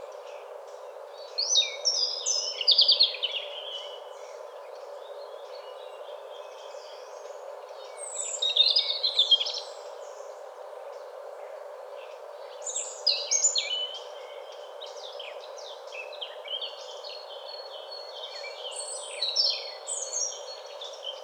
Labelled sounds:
European Robin (Erithacus rubecula)
- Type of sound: song